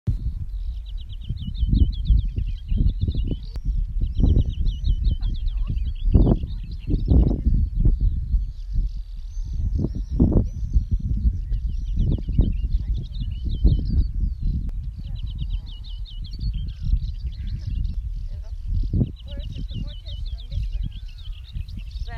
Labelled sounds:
Booted Warbler (Iduna caligata)
- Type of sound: song
- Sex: male
- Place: Ottenby Bird Observatory, Mörbylånga Municipality, Kalmar län, Sweden
- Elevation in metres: 15
- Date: 2021-06-07 06:30
- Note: The bird was singing from the top of a reed bed in the observatory garden. Short intervals of man-made noise are cut out of the recording. The bird was ringed afterwards